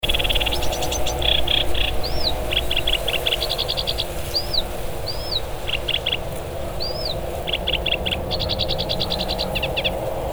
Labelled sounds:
Sedge Warbler (Acrocephalus schoenobaenus)
- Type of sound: song
- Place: Vogelplas Starrevaart, Leidschendam, ZH, Netherlands
- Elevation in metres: 0
- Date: 2010-06-05 16:00